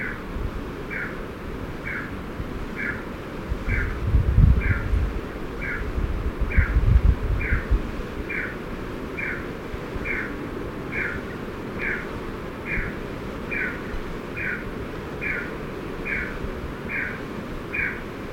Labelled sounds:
Tawny-breasted Tinamou (Nothocercus julius)
- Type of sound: song